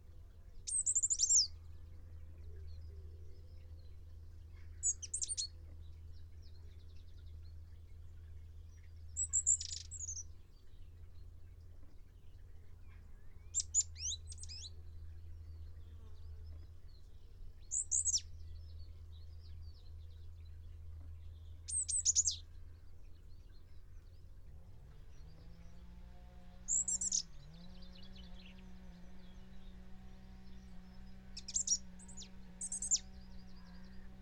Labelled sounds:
Goldcrest (Regulus regulus)